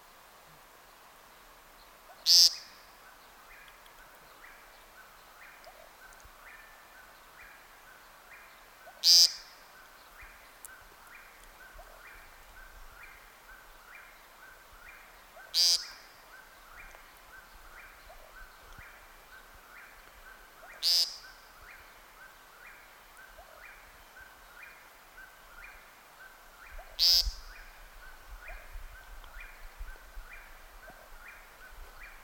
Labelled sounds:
American Woodcock (Scolopax minor)